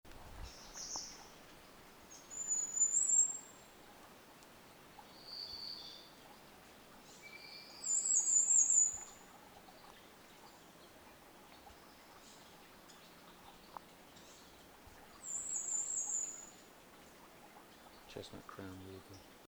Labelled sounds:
Yellow-breasted Warbler (Phylloscopus montis)
- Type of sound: song
- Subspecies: montis
- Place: Mount Kinabalu, Sabah, Borneo, Malaysia
- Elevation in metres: 1300
- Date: 2010-09-20 12:00